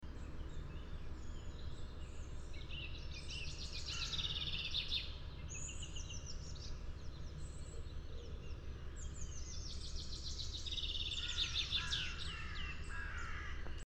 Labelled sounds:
Common Chaffinch (Fringilla coelebs)
- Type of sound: song
- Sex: male
- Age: adult
- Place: Caylus, Tarn-et-Garonne, Occitanie, France
- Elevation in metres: 300
- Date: 2018-05-06 11:00